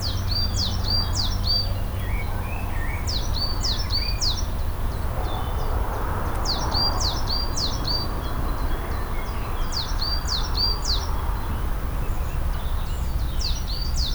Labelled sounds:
Coal Tit (Periparus ater)
- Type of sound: song
- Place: Trento, Trentino, Trentino-Alto Adige, Italy
- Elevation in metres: 600
- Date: 2020-04-17 10:30